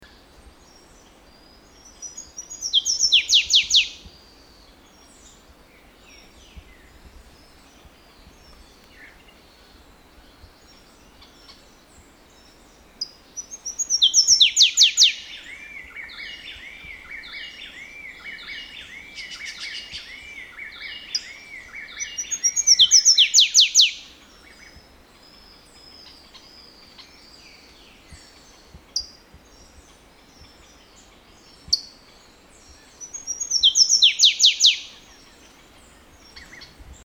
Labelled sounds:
Flavescent Warbler (Myiothlypis flaveola)
- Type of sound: song
- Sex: male
- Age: adult
- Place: Mata do Charme, Boa Nova-BA, Bahia, Brazil
- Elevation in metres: 800
- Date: 2022-09-19 06:00